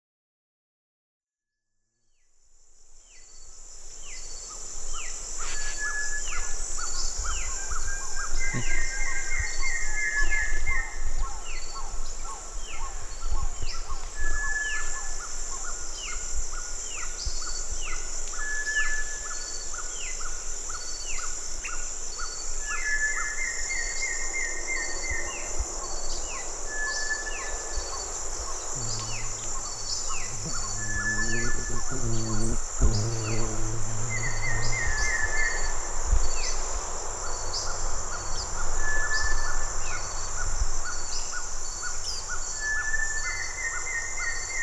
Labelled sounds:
Goeldi's Antbird (Percnostola goeldii)
- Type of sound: song
- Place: Xapuri, Acre, Brazil
- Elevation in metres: 220
- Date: 2013-06-22 10:00